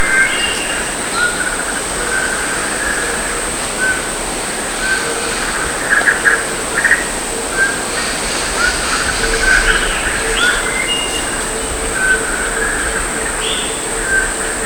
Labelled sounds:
Forest Batis (Batis mixta)
- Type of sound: call
- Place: Jozani Forest NP, Kusini, Unguja South Region, Tanzania
- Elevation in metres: 20
- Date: 2021-01-07 08:29